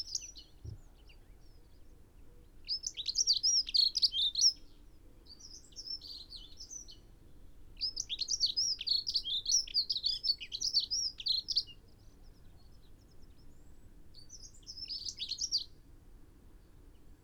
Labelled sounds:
Dunnock (Prunella modularis)
- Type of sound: song
- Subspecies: occidentalis
- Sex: male
- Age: adult
- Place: Ryedale District (near Helperthorpe), North Yorkshire, England, United Kingdom
- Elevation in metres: 80
- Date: 2022-03-06 07:26